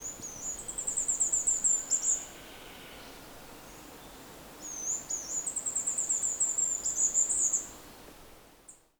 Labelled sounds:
Madeira Firecrest (Regulus madeirensis)
- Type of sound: song
- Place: Madeira, Madeira, Portugal
- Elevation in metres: 850
- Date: 2016-05-02 10:10